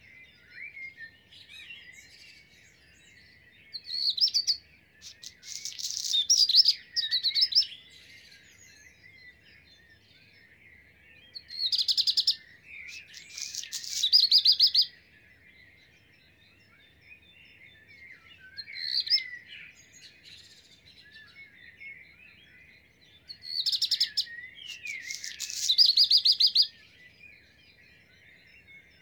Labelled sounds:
Black Redstart (Phoenicurus ochruros)
- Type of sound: song